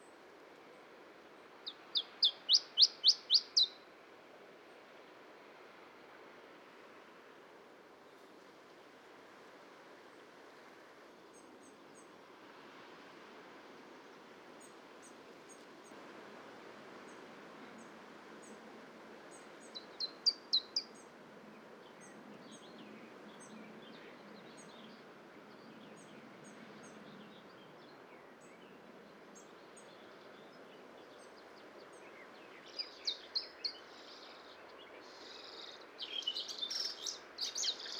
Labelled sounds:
Iberian Chiffchaff (Phylloscopus ibericus)
- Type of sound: song